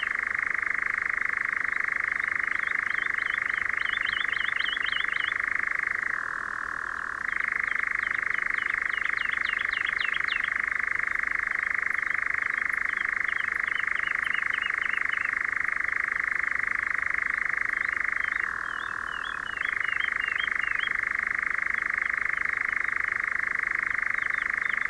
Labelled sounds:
European Nightjar (Caprimulgus europaeus)
- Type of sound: song